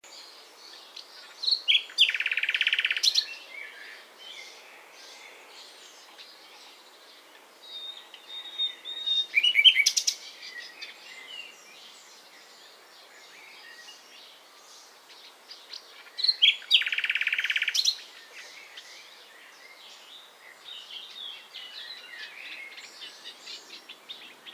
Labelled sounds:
Common Nightingale (Luscinia megarhynchos)
- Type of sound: song
- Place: Berlin, Spandau, Tiefenwerder Wiesen, Germany
- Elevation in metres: 30
- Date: 2019-05-20 10:21